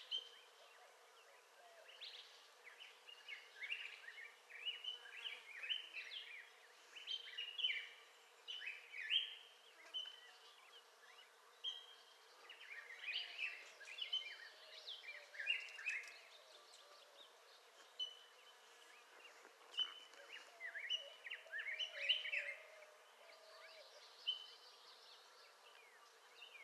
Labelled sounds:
Yellow Grosbeak (Pheucticus chrysopeplus)